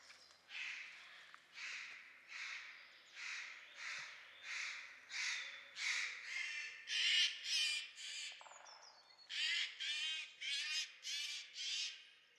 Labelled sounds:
Eurasian Jay (Garrulus glandarius)
- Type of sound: interaction calls, nuptial period
- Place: Chassey, Côte-d'Or, Bourgogne-Franche-Comté, France
- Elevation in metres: 340
- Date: 2023-04-04 08:30
- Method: in the hand